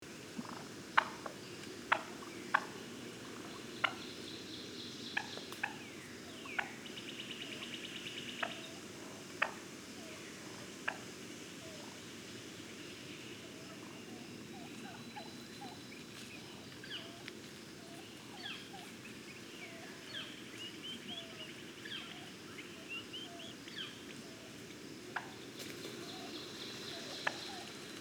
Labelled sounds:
Wild Turkey (Meleagris gallopavo)
- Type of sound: call
- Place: Afton State Park, Washington County, Minnesota, United States
- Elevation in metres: 240
- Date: 2016-06-05 7:26
- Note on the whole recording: Calls from an agitated adult turkey in response to human intruder. There were a family group of turkeys (perhaps 8-10 young?) that I accidentally disturbed on the wooded hillside next to my campsite. The adults called nervously for a while before flying toward me (@ 0:35) and landing in a tree perhaps 5 meters up and 5 meters away from me while continuously calling. It eventually flew off after the rest of the group had made it safely away down the hill. Some high-pitched calls from the young can also be heard. Clear and cool morning